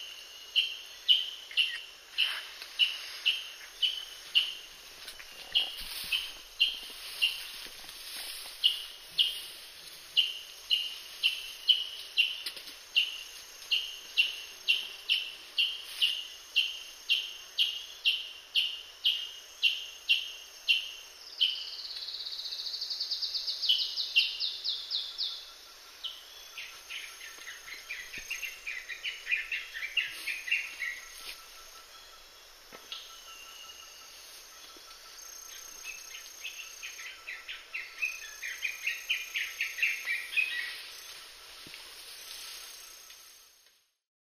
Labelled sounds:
Yellow-whiskered Greenbul (Eurillas latirostris)
- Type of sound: call